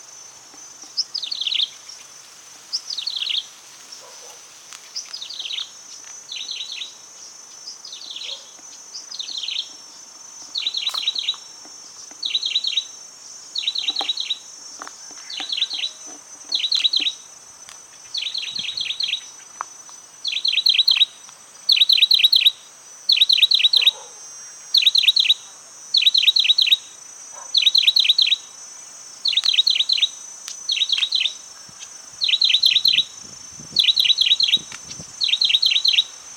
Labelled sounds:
Yellow-bellied Prinia (Prinia flaviventris)
- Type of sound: song
- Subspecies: delacouri
- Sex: male
- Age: adult
- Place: Tambon Bang Kacha, Amphoe Mueang Chanthaburi, Chang Wat Chanthaburi, Thailand
- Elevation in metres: 0
- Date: 2019-08-22 09:20
- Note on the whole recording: The second song type is given during the flight